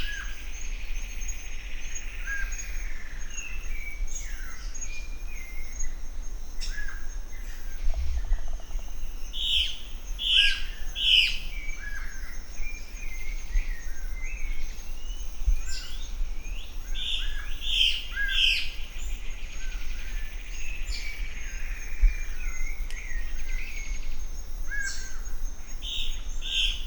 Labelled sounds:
Black-billed Scythebill (Campylorhamphus falcularius)